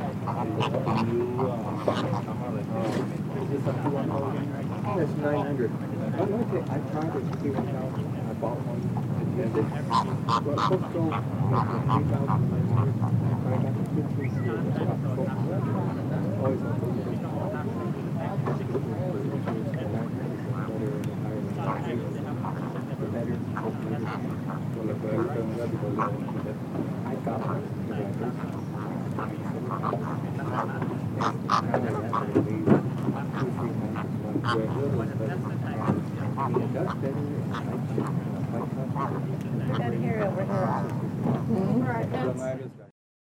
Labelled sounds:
American Flamingo (Phoenicopterus ruber)